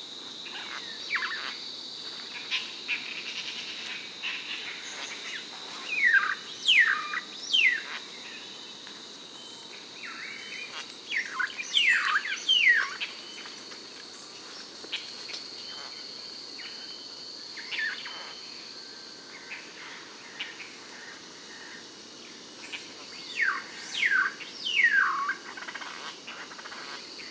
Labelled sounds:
Satin Bowerbird (Ptilonorhynchus violaceus)
- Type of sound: display